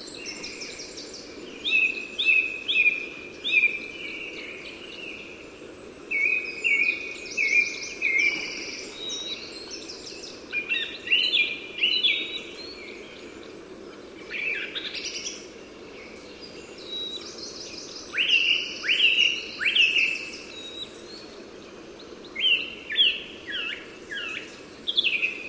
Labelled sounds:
Song Thrush (Turdus philomelos)
- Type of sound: song